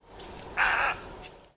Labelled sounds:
Little Egret (Egretta garzetta)
- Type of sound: call
- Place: Observatório de São Lourenço (near Almancil), Loulé, Faro, Portugal
- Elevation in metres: 0
- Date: 2023-08-30 12:27